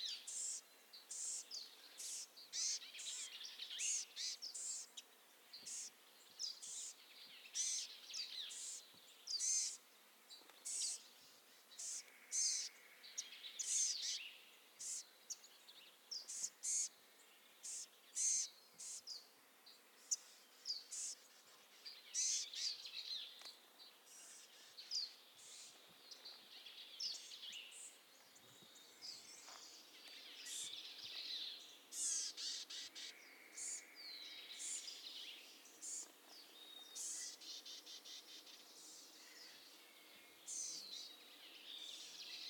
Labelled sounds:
Black-tailed Gnatcatcher (Polioptila melanura)